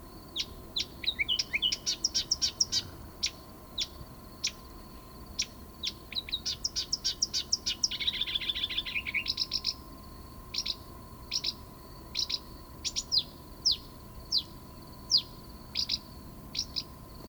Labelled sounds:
Marsh Warbler (Acrocephalus palustris)
- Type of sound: song